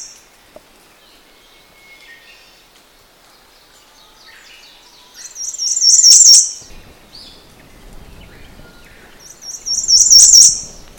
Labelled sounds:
Ijima's Leaf Warbler (Phylloscopus ijimae)
- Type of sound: song